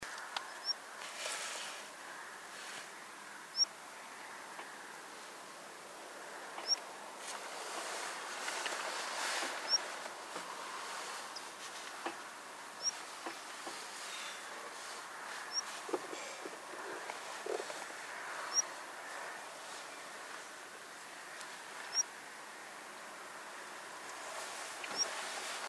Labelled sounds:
Puna Ground Tyrant (Muscisaxicola juninensis)
- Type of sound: call
- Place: La Cumbre, near La Paz, La Paz, Bolivia
- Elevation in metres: 4600
- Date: 2013-09-21 08:30
- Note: Natural 'peep' calls given by a bird on ground in short-grass puna near pond. Recorded from inside vehicle, wind and some clothing rustle audible